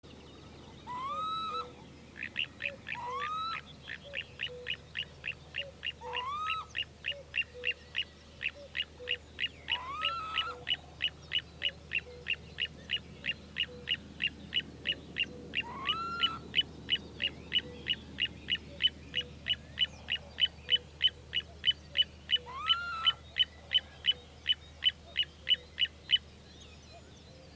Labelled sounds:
Little Ringed Plover (Charadrius dubius)
- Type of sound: call
- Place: Petropavlovo, Kilemarskiy Rayon, Respublika Mariy El, Russian Federation
- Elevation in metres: 80
- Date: 2019-05-04 04:00